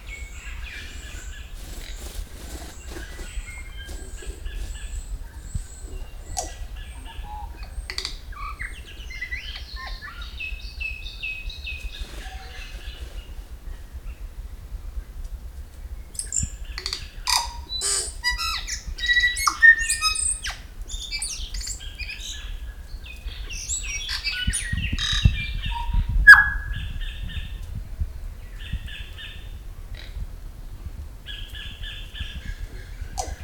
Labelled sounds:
Tui (Prosthemadera novaeseelandiae)
- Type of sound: song